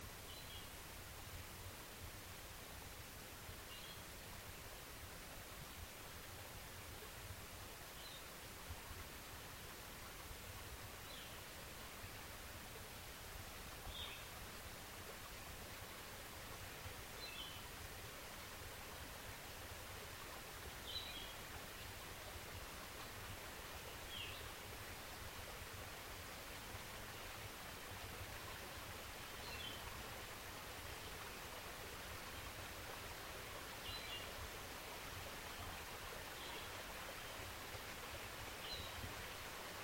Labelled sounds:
Andean Solitaire (Myadestes ralloides)
- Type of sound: song
- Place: La Playa de Belen, ANUC Los Estoraques, Sector Piritama, Norte de Santander, Colombia
- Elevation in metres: 1650
- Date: 2005-06-26 7:03